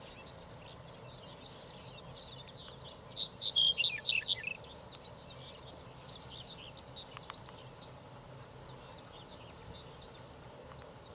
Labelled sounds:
Black-headed Bunting (Emberiza melanocephala)
- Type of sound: song
- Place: Črnotiče, Koper, Slovenia
- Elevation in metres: 380
- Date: 2016-06-14 10:30